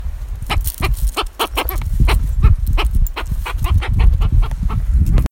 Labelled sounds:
Black-faced Sheathbill (Chionis minor)
- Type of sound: call
- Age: adult
- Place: Mayes, France
- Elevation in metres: 40
- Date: 2020-02-10 10:00
- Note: No filters used. I was near a nest, so possibly alarm calls